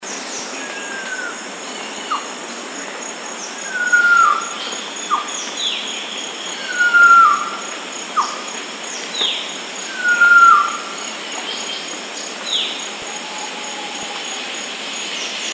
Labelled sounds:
Pavonine Quetzal (Pharomachrus pavoninus)
- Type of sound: song
- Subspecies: pavoninus
- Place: Gareno Lodge, 80km east of Tena, Napo, Ecuador
- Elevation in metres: 380
- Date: 2007-01-20 10:21